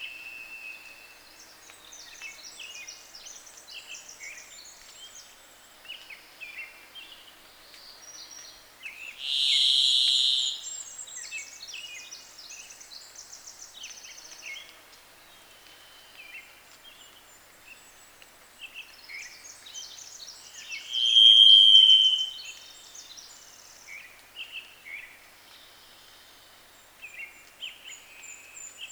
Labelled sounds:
Varied Thrush (Ixoreus naevius)
- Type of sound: song